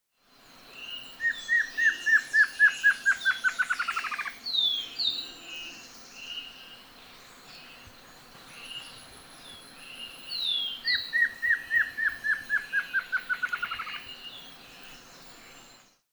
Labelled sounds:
Plain Antvireo (Dysithamnus mentalis)
- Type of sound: song
- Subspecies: napensis
- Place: Wildsumaco, 5km NW Guagua Sumaco, Napo, Ecuador
- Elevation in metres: 1450
- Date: 2011-02-04 6:30
- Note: Natural vocalization. Secondary forest